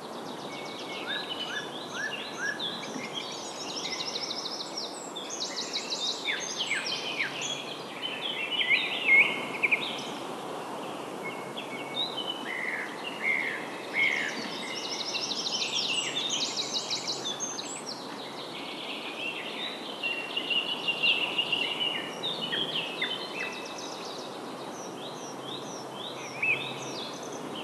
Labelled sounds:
Song Thrush (Turdus philomelos)
- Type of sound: song